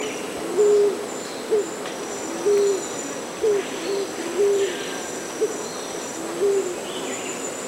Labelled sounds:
Scaled Pigeon (Patagioenas speciosa)
- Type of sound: song
- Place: Rio Grande area, Bolivar, Venezuela
- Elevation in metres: 100
- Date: 2002-07-23 17:00
- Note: ID certainty 100%. (Archiv. tape 151 side B track 19 seq. B)